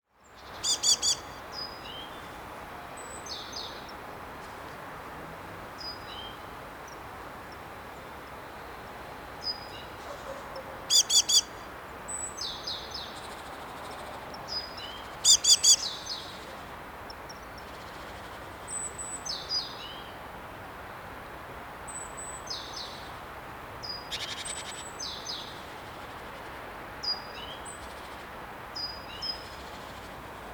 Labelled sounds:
Great Tit (Parus major)
- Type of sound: aberrant, call
- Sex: male
- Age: adult
- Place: Saintes, Charente-Maritime, Nouvelle-Aquitaine, France
- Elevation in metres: 10
- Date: 2023-01-27 13:55
- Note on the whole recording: High-pass filtered. sd702 + mkh8070